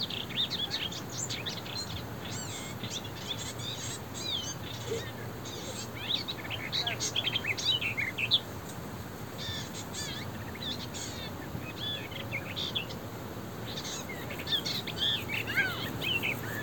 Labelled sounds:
Garden Warbler (Sylvia borin)
- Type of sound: song